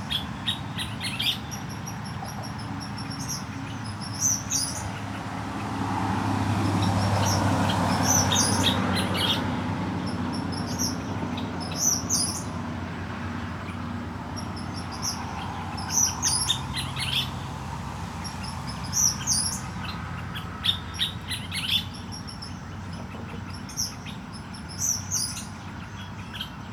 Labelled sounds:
Scissor-tailed Flycatcher (Tyrannus forficatus)